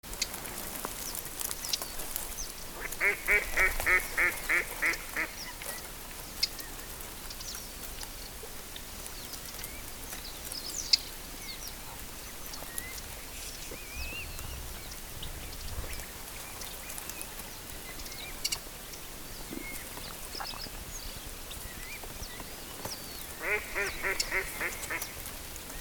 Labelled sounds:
Mallard (Anas platyrhynchos)
- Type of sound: alarm call
- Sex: female
- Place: Staroye Kotyakovo, Batyrevskiy rayon, Chuvash Republic, Russian Federation
- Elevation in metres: 170
- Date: 2014-07-24 05:30